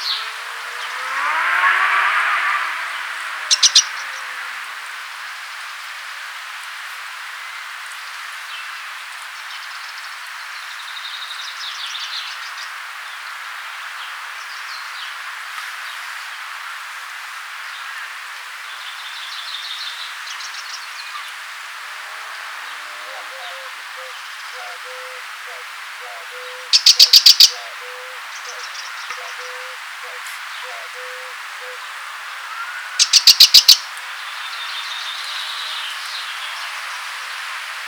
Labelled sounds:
Sardinian Warbler (Curruca melanocephala)